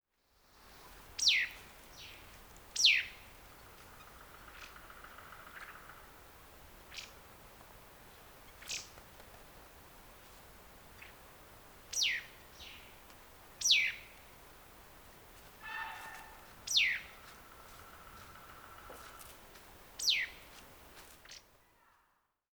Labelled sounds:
White-browed Laughingthrush (Pterorhinus sannio)
- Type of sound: song
- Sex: male
- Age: adult
- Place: Shanxi, Yangxian, China
- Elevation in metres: 1000
- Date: 2023-01-23 12:00
- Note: 陕西洋县,江下村。中午。 MixPre6, Schoeps cmit5U